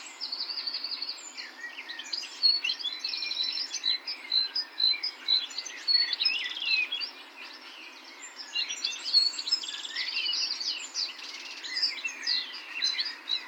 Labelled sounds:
European Goldfinch (Carduelis carduelis)